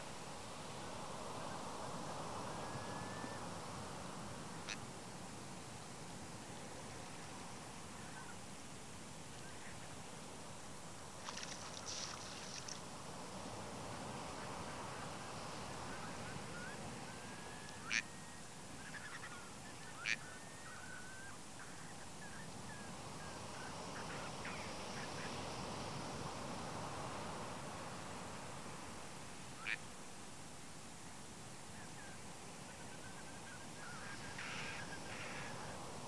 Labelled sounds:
Gadwall (Mareca strepera)
- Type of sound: call
- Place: Coddstown, Wexford, County Wexford, Ireland
- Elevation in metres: 0
- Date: 2022-04-30 07:30